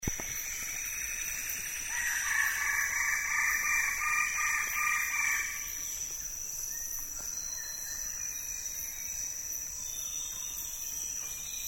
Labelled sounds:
Standardwing (Semioptera wallacii)
- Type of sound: song
- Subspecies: halmaherae
- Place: Foli, Halmahera, Indonesia
- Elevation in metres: 150
- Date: 2011-08-21 06:10